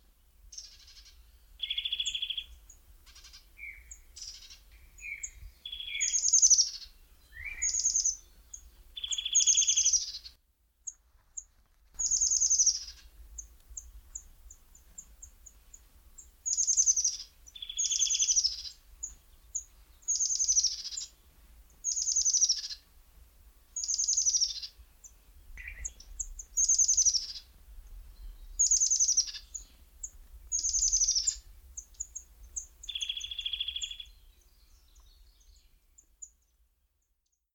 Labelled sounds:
Bridled Titmouse (Baeolophus wollweberi)
- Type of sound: song
- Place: South Fork of Cave Creek Canyon, Chiricahua Mountains, Cochise County, Arizona, United States
- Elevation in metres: 1600
- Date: 2018-05-06 07:30
- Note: Fairly common specie sin this location mixed shrubs and trees bordering heavily used trail